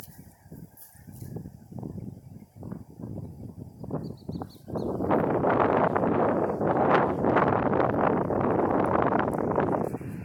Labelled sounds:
Common Miner (Geositta cunicularia)
- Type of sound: flight call
- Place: Maullín (near Carelmapu), Llanquihue, Los Lagos, Chile
- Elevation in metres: 10
- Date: 2020-02-22 17:50